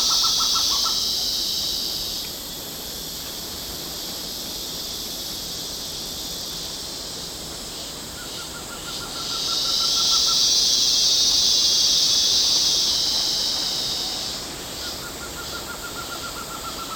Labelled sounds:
White-tailed Trogon (Trogon chionurus)
- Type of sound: song